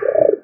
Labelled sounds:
Common Ostrich (Struthio camelus)
- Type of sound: call
- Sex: male
- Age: adult
- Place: Valley Mills, Bosque County, Texas, United States
- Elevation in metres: 200
- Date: 2021-10-28